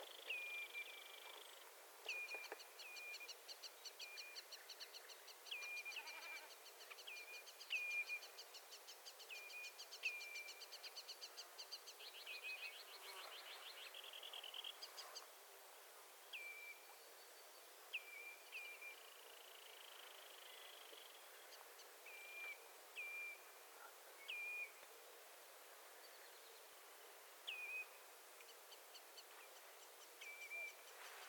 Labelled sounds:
Common Redshank (Tringa totanus)
- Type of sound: call
- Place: Gmina Trzcianne, łomżyński, podlaskie, Poland
- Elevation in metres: 100
- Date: 2019-06-03 20:00